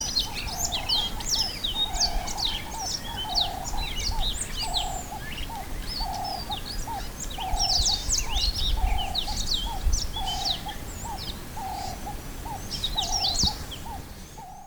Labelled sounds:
Yellow-fronted Canary (Crithagra mozambica)
- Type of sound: song
- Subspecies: mozambica
- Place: Masuku Lodge, Choma, Southern, Zambia
- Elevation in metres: 1200
- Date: 2013-03-05 12:30
- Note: presumably this ssp. in this location